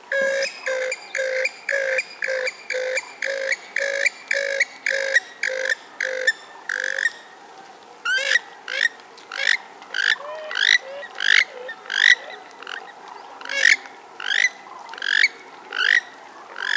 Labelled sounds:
Western Swamphen (Porphyrio porphyrio)
- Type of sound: alarm call, call, flight call, song
- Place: Vauvert, Gard, Languedoc-Roussillon, France
- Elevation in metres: 0
- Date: 2017-03-04 08:00